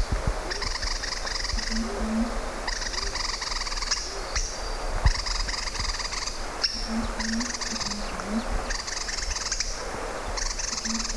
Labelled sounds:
Brown-capped Fantail (Rhipidura diluta)
- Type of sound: call